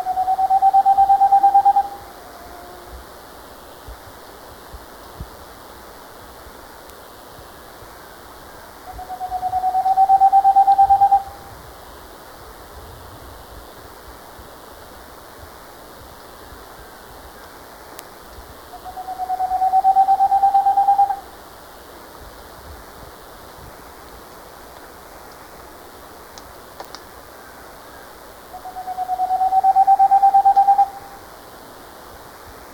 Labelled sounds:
Moustached Antpitta (Grallaria alleni)
- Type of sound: song